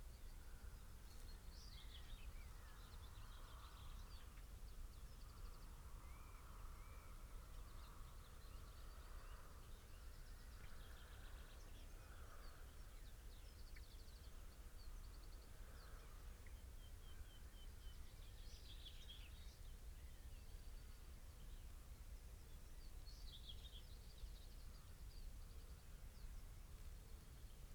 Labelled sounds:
Common Whitethroat (Curruca communis)
- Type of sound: song